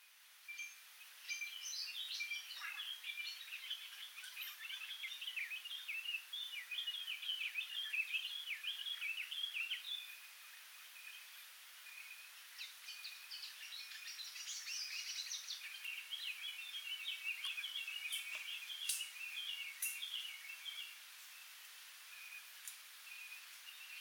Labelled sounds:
Grey Longbill (Macrosphenus concolor)
- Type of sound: song
- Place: Forêt de la Lama, Benin
- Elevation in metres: 70
- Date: 2016-12-04 10:30
- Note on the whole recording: Initial phrases rather faint, then (01:09) singing closer by